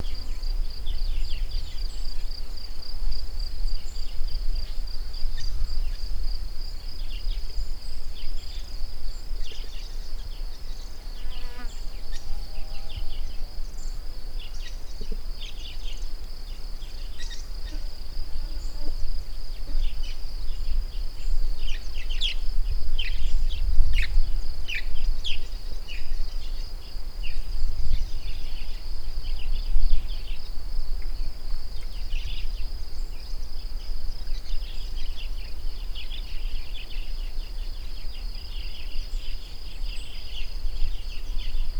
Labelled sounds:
Grey-headed Lovebird (Agapornis canus)
- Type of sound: call
- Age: adult
- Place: Montagne des Français, Madagascar
- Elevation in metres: 320
- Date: 2021-05-08 07:45
- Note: Loudest at 0:21. Both common call types